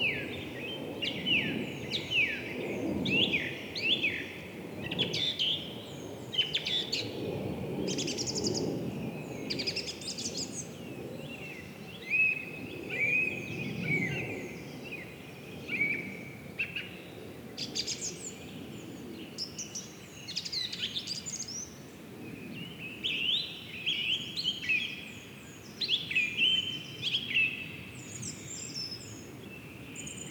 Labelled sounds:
Song Thrush (Turdus philomelos)
- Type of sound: song